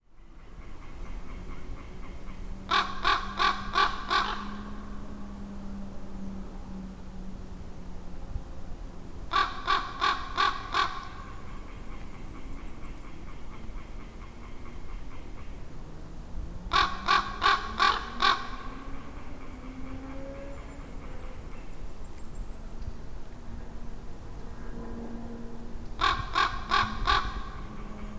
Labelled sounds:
Northern Raven (Corvus corax)
- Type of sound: call
- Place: Naturpark Stromberg-Heuchelberg, Baden-Württemberg, Germany
- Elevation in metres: 260
- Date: 2016-08-31 20:00
- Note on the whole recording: Same bird as in XC332966, now joined by a second raven. Perched on top of Fir tree. Dusk